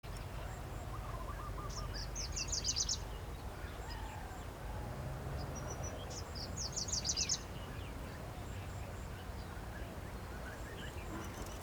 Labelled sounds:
Grey-breasted Prinia (Prinia hodgsonii)
- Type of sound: song
- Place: Tambon Mae Win, อำเภอ แม่วาง, Chang Wat Chiang Mai, Thailand
- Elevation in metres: 420
- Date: 2018-11-18 10:30